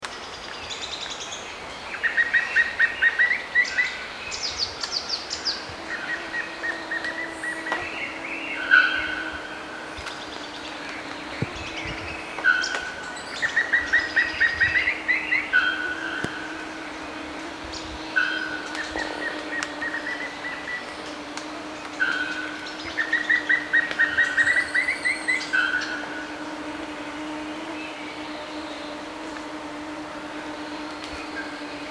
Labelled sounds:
Wing-barred Piprites (Piprites chloris)
- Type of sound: song
- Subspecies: chloris
- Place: Mata dos Caetés, Vargem Alta-ES, Espírito Santo, Brazil
- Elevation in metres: 950
- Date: 2020-11-27 06:00